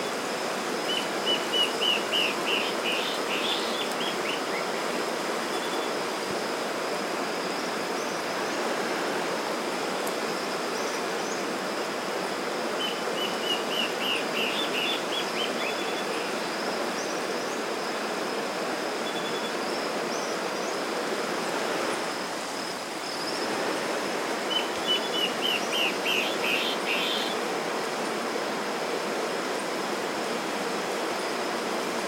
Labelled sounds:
Peruvian Warbling Antbird (Hypocnemis peruviana)
- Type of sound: song